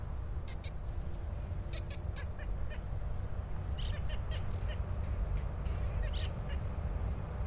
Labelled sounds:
Little Bittern (Ixobrychus minutus)
- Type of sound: call
- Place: El Tarragonès (near Vila-seca), Tarragona, Catalunya, Spain
- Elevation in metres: 30
- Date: 2020-09-14 07:30